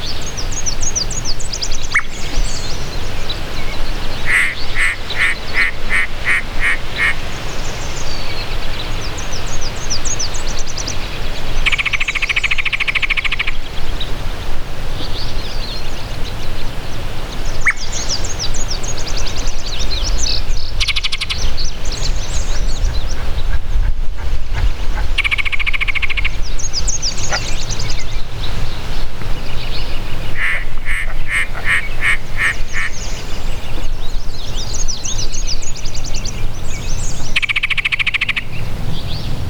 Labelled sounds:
Yellow-breasted Chat (Icteria virens)